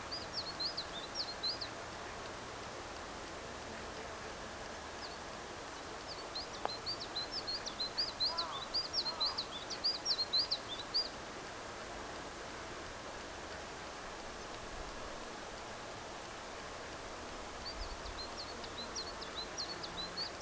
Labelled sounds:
Common Chiffchaff (Phylloscopus collybita)
- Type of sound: song